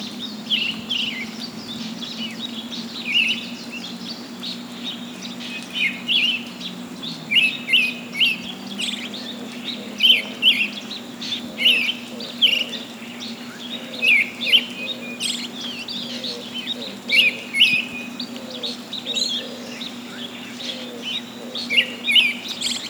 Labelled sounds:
Brown-headed Thrush (Turdus chrysolaus)
- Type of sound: song
- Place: Jinshan Youth Center, Jinshan District, New Taipei City, Taiwan
- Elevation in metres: 30
- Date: 2019-04-11 5:50
- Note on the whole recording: About 20m Tascam DR100 MKIII + RODE NTG3